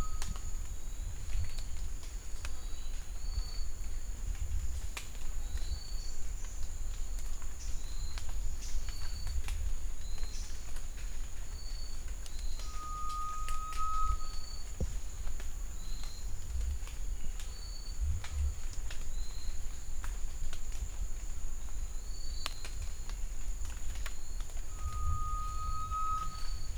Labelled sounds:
Garnet Pitta (Erythropitta granatina)
- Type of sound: call